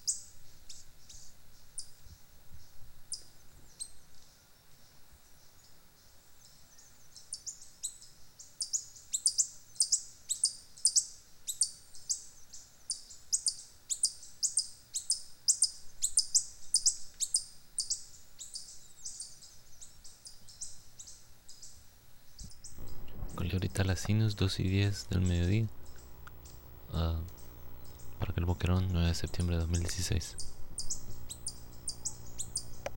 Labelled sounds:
Mexican Violetear (Colibri thalassinus)
- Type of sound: song